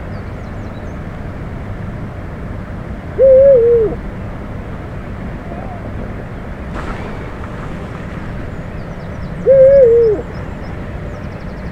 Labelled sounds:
Eurasian Eagle-Owl (Bubo bubo)